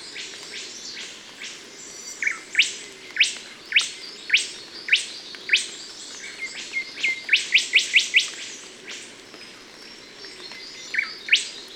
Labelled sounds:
Regent Whistler (Pachycephala schlegelii)
- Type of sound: song